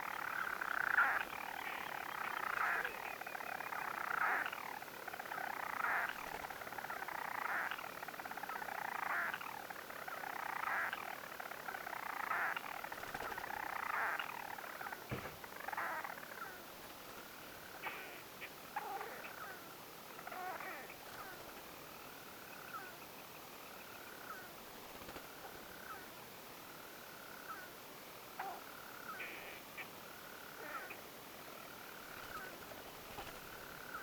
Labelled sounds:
European Storm Petrel (Hydrobates pelagicus)
- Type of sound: call